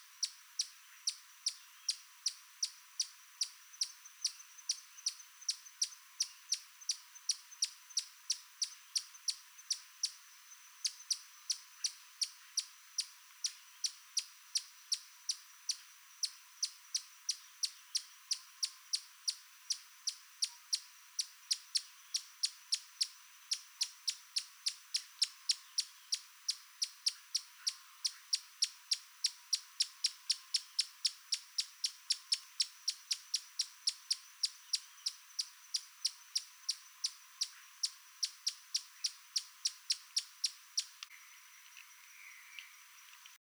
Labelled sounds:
Violet-capped Woodnymph (Thalurania glaucopis)
- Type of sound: song